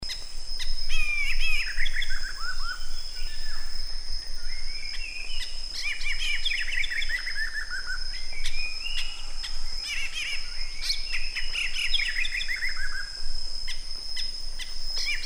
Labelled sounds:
Northern Golden Bulbul (Hypsipetes longirostris)
- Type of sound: song
- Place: Palau Batudaka, Togian Islands, nr Taningkola, Indonesia
- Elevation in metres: 40
- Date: 2011-06-20 09:30